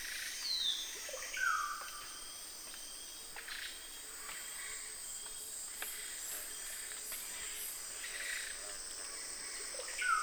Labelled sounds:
Brown Nunlet (Nonnula brunnea)
- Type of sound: song